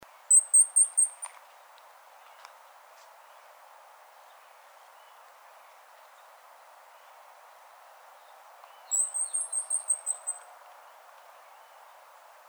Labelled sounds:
Band-tailed Fruiteater (Pipreola intermedia)
- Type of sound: call?
- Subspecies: intermedia
- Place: Paty Trail, Huanuco dept., Peru
- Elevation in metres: 2450
- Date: 2010-05-22 09:15
- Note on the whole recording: Response to playback (of its own voice). Male bird about 7m up in subcanopy of hillside cloud forest